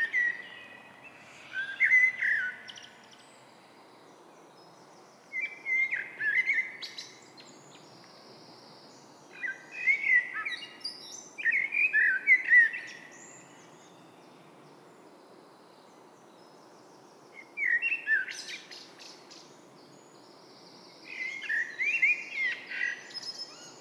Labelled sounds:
Common Blackbird (Turdus merula)
- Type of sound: song